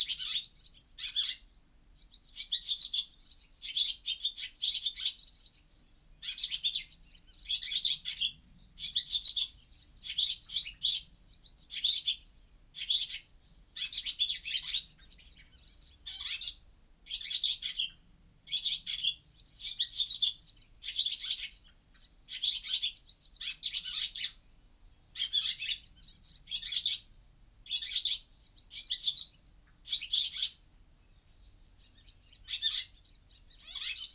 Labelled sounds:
Barn Swallow (Hirundo rustica)
- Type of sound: song
- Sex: male
- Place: Ryedale District (near Helperthorpe), North Yorkshire, England, United Kingdom
- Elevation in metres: 80
- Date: 2011-08-11 05:10